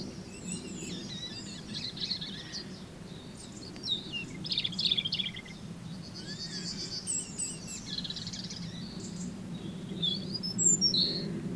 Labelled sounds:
European Robin (Erithacus rubecula)
- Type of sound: song
- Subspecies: rubecula
- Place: Nassau near Weikersheim, Germany
- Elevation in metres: 290
- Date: 2012-04-06 09:31
- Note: Abnormal song, normal Robin in the background.Same bird as XC98361&XC98363